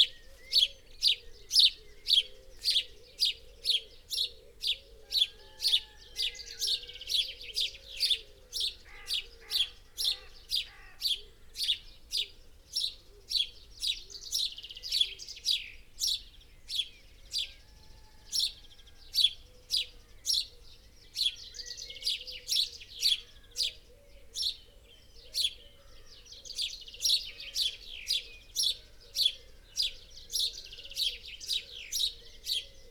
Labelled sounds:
House Sparrow (Passer domesticus)
- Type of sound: call